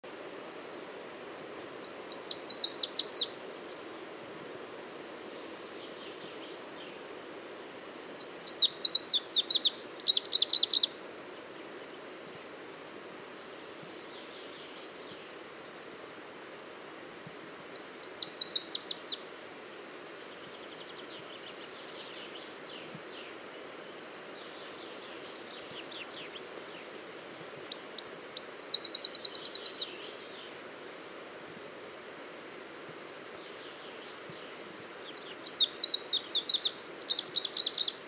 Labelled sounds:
Greenish Warbler (Phylloscopus trochiloides)
- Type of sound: song
- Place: Kralicky Sneznik Mts., Eastern Bohemia, Czech Republic
- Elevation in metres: 1150
- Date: 2010-06-27 12:29